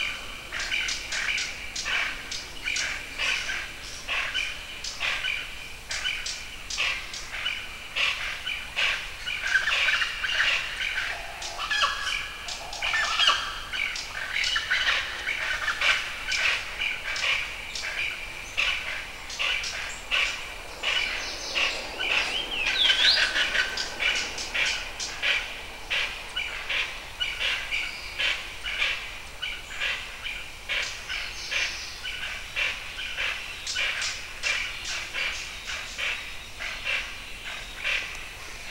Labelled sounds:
Plain Chachalaca (Ortalis vetula)